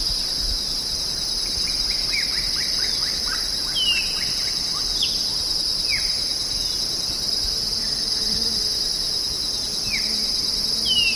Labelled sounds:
Chopi Blackbird (Gnorimopsar chopi)
- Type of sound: song